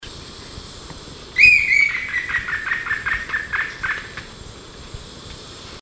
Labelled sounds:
Rufous Piha (Lipaugus unirufus)
- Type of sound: call
- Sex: male
- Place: Esmeraldas: 18.5 road km NNW Alto Tambo, Ecuador
- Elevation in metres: 450
- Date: 1992-02-16 07:10